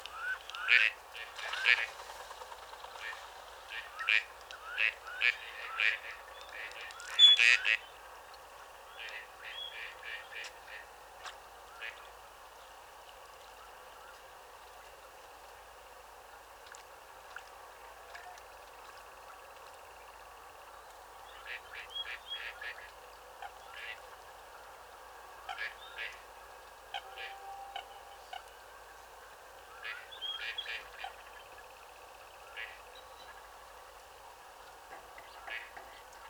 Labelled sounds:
Gadwall (Mareca strepera)
- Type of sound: song
- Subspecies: strepera
- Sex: female, male
- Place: Mexico City, Federal District, laguna de San Gregorio Atpulco, Mexico
- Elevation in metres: 2200
- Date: 2022-01-17 12:00
- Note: Wildtronics mono amplified TAscam Dr05 courtship activity, several males and females together